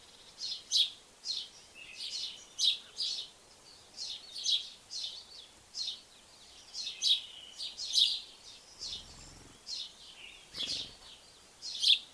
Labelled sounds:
House Sparrow (Passer domesticus)